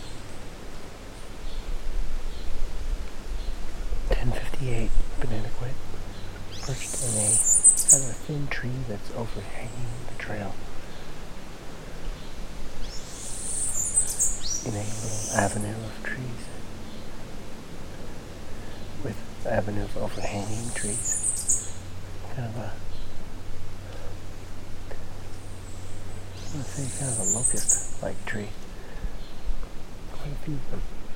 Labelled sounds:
Bananaquit (Coereba flaveola)
- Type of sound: song